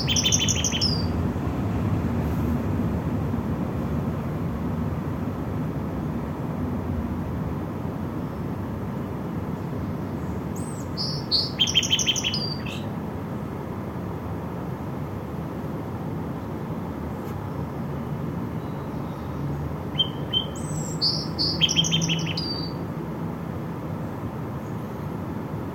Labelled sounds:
Song Sparrow (Melospiza melodia)
- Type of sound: song